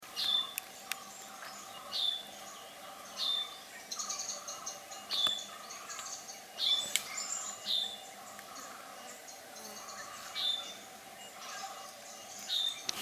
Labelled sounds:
Grey-headed Bulbul (Brachypodius priocephalus)
- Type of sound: call
- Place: Mhadei Wildlife Sanctuary (near Surla), North Goa, Goa, India
- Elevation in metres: 750
- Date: 2017-02-12 12:30